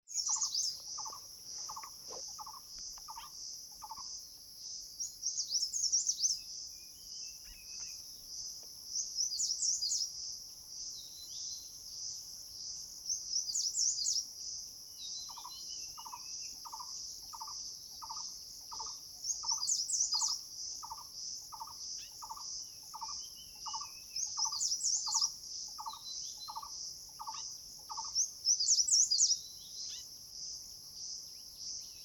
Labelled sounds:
Grey-hooded Warbler (Phylloscopus xanthoschistos)
- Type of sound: call
- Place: Tashiding, West Sikkim, India
- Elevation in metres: 1400
- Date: 2017-05-29 07:34